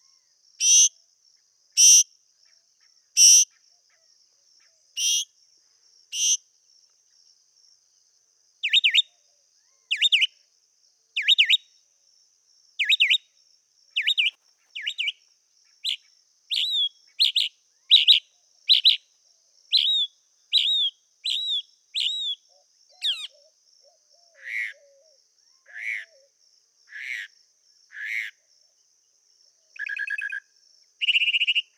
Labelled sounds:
Northern Mockingbird (Mimus polyglottos)